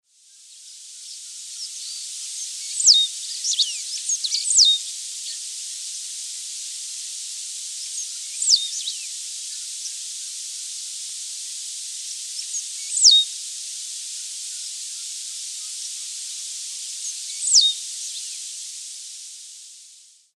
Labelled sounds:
Pampa Finch (Embernagra platensis)
- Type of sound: song
- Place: Arroyo Maldonado, Maldonado, Uruguay
- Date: 2005-02-15